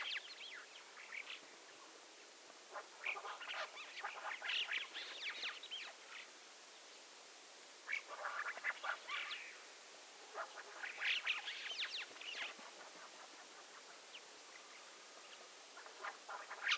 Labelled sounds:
Alpine Chough (Pyrrhocorax graculus)
- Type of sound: song